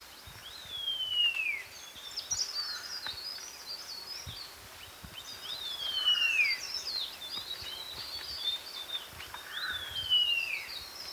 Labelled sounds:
Sunda Bush Warbler (Horornis vulcanius)
- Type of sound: song
- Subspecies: oreophilus
- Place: Gunung Alab Resort, Crocker Range NP, Sabah, Borneo, Malaysia
- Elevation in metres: 1800
- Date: 2009-07-07 09:15
- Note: Alternative, descending song, ID visually confirmed